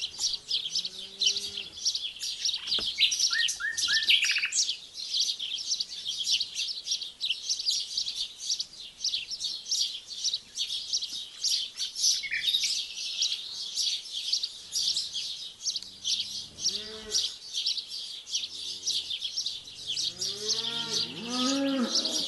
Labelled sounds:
House Sparrow (Passer domesticus)